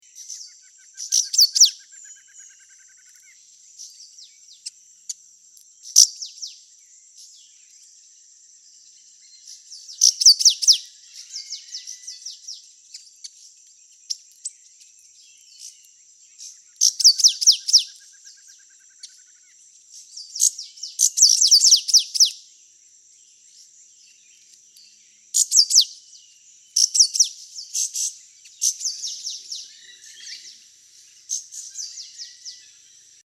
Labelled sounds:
Black-faced Grosbeak (Caryothraustes poliogaster)